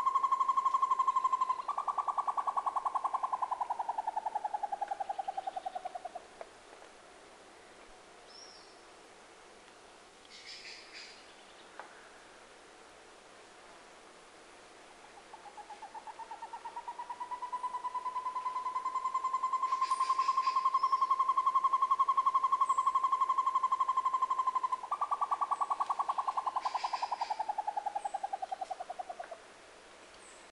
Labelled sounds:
Short-tailed Antthrush (Chamaeza campanisona)
- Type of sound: song